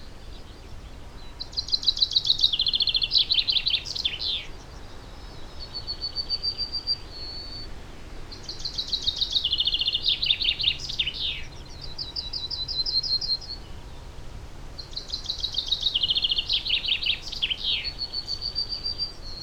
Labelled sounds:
Common Chaffinch (Fringilla coelebs)
- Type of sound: song